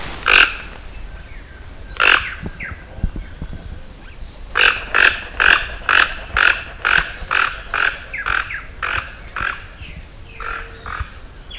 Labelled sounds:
Toco Toucan (Ramphastos toco)
- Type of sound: song
- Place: Itapiranga, Amazonas, Brazil
- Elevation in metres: 10
- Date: 2016-07-02 09:30